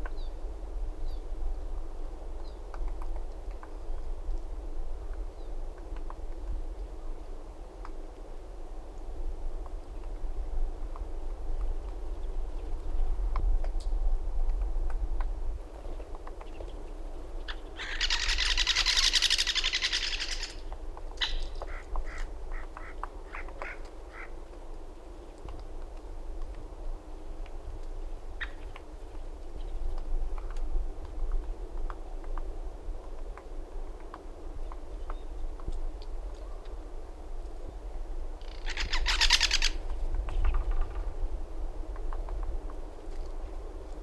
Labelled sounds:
Great Spotted Woodpecker (Dendrocopos major)